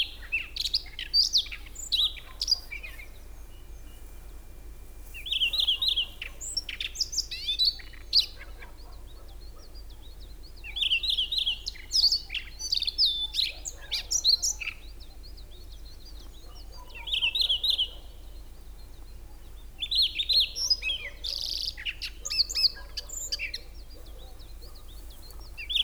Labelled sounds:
Siberian Rubythroat (Calliope calliope)
- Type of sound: song